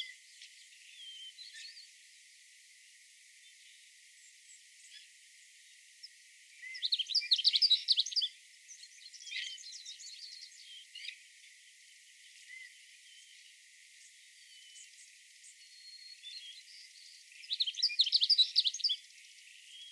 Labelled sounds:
Bell's Sparrow (Artemisiospiza belli)